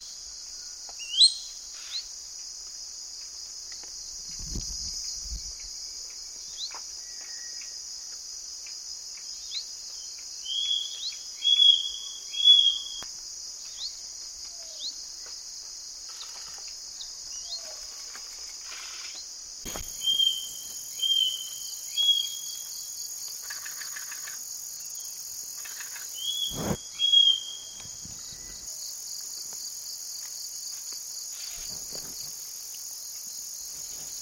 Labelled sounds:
Variable Goshawk (Accipiter hiogaster)
- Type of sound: call, song
- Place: Weda, Central Halmahera, North Maluku, Indonesia
- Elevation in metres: 80
- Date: 2014-09-22 09:30